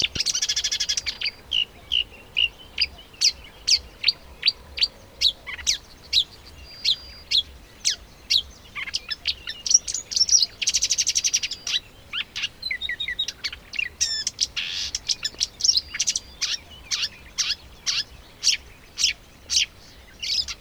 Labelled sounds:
Marsh Warbler (Acrocephalus palustris)
- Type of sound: song
- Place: Kosd, Vác District, Pest County, Hungary
- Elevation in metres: 130
- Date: 2014-06-15 04:30